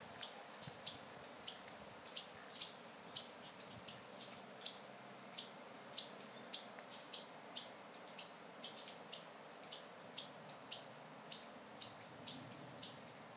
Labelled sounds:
Northern Waterthrush (Parkesia noveboracensis)
- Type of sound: call
- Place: Puerto Morelos, Benito Juárez, Quintana Roo, Mexico
- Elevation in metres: 10
- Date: 2017-11-05 07:00